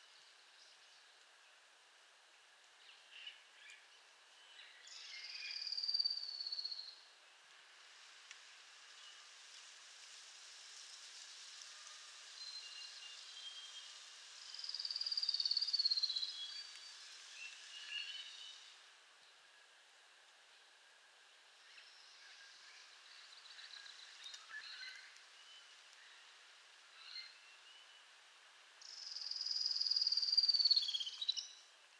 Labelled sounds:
White-striped Woodcreeper (Lepidocolaptes leucogaster)